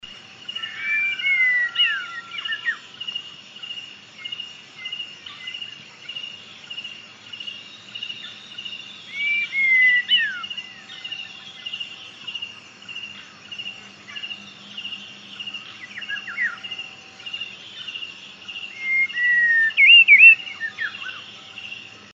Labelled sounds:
Miombo Rock Thrush (Monticola angolensis)
- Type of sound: song
- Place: Mkushi, Mkushi, Central Province, Zambia
- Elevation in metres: 1300
- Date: 2021-12-16